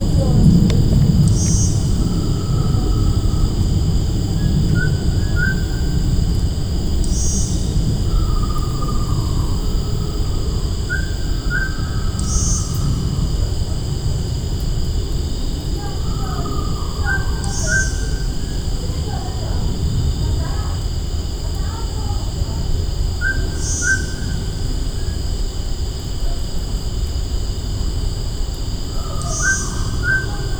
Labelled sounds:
Mountain Scops Owl (Otus spilocephalus)
- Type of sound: song
- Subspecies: hambroecki
- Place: Heping District, Taichung City, Taiwan
- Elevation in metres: 1000
- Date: 2018-10-18 20:30
- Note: 音量經過增幅